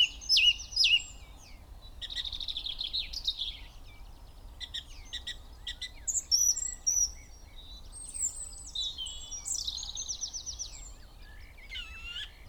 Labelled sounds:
Song Thrush (Turdus philomelos)
- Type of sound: song